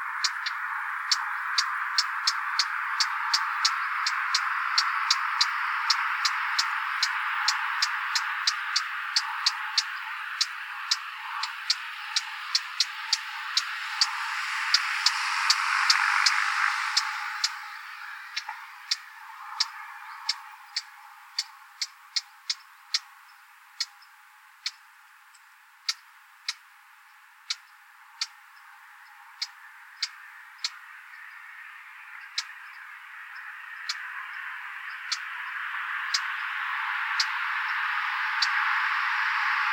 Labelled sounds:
Eurasian Blackcap (Sylvia atricapilla)
- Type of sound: alarm call